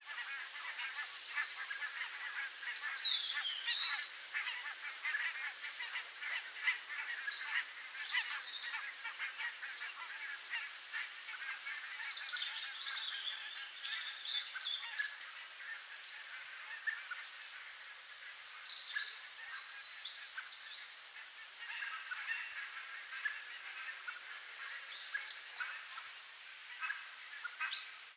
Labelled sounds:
Dunnock (Prunella modularis)
- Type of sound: call
- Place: Schiermonnikoog, De Monnik Oost (near Schiermonnikoog), Schiermonnikoog, Friesland, Netherlands
- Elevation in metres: 0
- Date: 2014-10-16 08:00